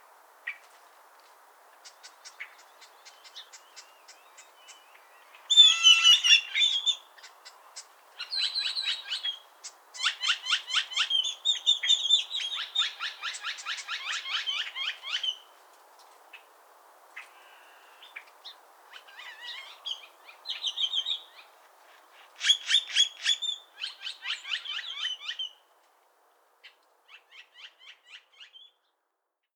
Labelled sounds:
Great-tailed Grackle (Quiscalus mexicanus)